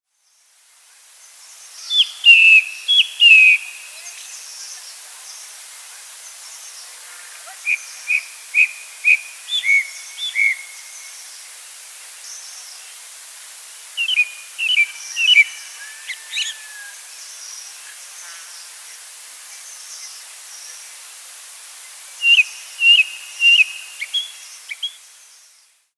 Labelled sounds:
Chestnut Thrush (Turdus rubrocanus)
- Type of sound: song
- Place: Shogran, Pakistan
- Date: 2005-07-24